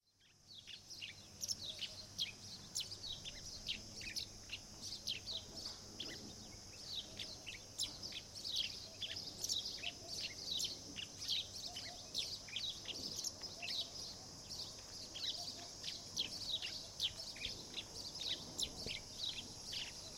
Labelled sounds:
Yellow-throated Sparrow (Gymnoris xanthocollis)
- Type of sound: song
- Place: Kalba plain, United Arab Emirates
- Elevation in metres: 10
- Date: 2015-05-08 13:30
- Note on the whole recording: Singing bird singing strongly for some minutes from roof of pen on edge of animal enclosure. Very close to habitation. Same individual as featured at XC240843